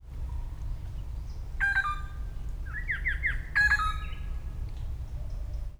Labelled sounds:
Greater Racket-tailed Drongo (Dicrurus paradiseus)
- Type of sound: call
- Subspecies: paradiseus
- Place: Ta Nei Temple, Angkor Thom, Cambodia
- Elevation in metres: 40
- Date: 2012-02-05 10:28